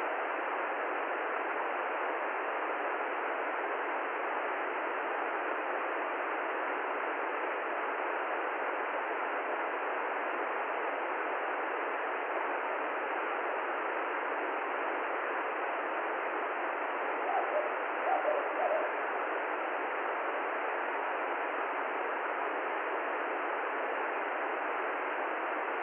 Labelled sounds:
African Wood Owl (Strix woodfordii)
- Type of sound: call